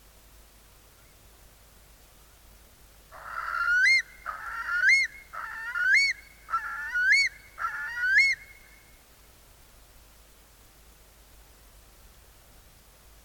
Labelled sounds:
Eurasian Curlew (Numenius arquata)
- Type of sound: call, nocturnal flight call
- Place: Derrynafinnia, County Cork, Ireland
- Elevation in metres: 0
- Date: 2021-06-30 00:00